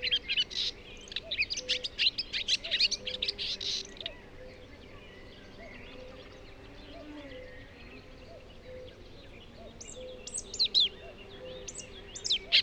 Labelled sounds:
Red-backed Shrike (Lanius collurio)
- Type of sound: song